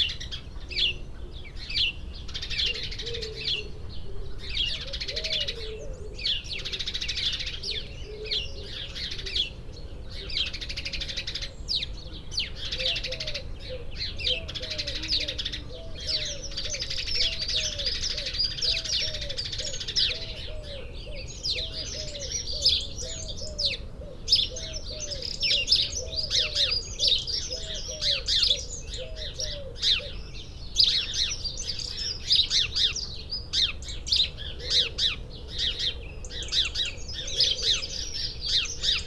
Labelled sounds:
House Sparrow (Passer domesticus)
- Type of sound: call